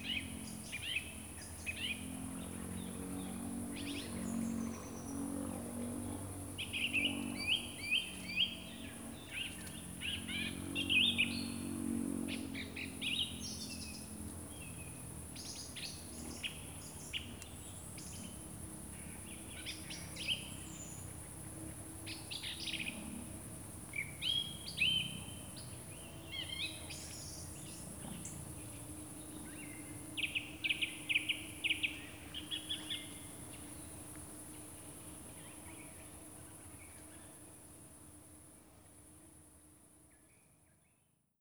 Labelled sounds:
Song Thrush (Turdus philomelos)